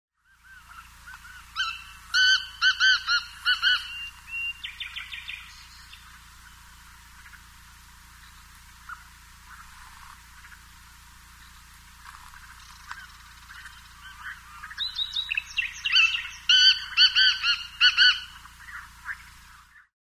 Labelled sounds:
Black Francolin (Francolinus francolinus)
- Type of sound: call
- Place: Kakheti, Georgia
- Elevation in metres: 280
- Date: 2022-05-10 10:30